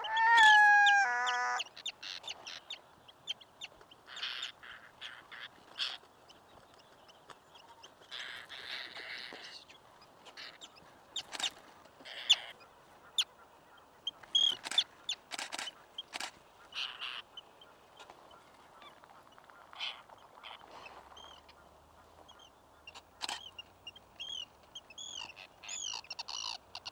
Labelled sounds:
Red-throated Loon (Gavia stellata)
- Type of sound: song